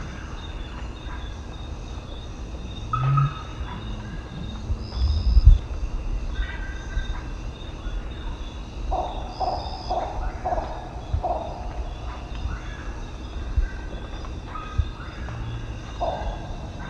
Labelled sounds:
Razor-billed Curassow (Mitu tuberosum)
- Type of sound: song